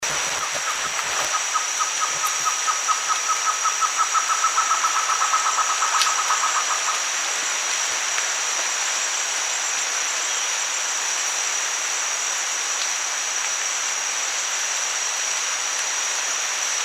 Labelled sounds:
Baird's Trogon (Trogon bairdii)
- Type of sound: song
- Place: Las Esquinas Rainforest Lodge, Puntarenas, Costa Rica
- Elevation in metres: 100
- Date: 2012-07-03
- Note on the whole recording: Waterfall in the background, filtered for water noise